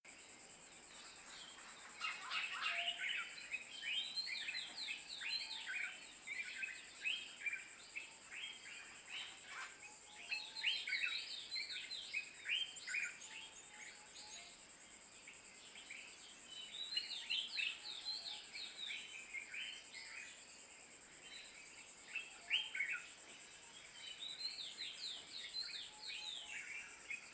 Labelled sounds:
Northern Yellow White-eye (Zosterops senegalensis)
- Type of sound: song
- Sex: male
- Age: adult
- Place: Mbam et Djerem National Park, WCS headquarters, Cameroon
- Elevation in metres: 850
- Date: 2019-03-13 06:00
- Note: Same male as XC530264, but some minutes later